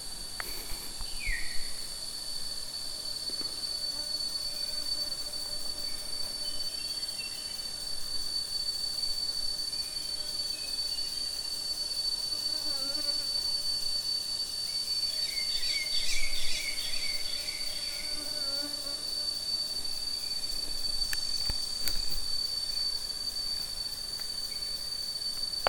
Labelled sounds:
Bar-bellied Cuckooshrike (Coracina striata)
- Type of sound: call
- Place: Trail to Sibaliw Camp Panay, Philippines
- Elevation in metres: 500
- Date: 2018-04-17 08:00